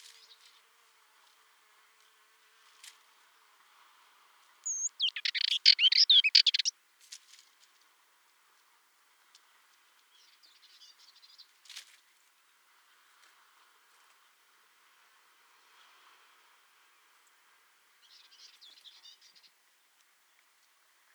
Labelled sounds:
Dartford Warbler (Curruca undata)
- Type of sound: song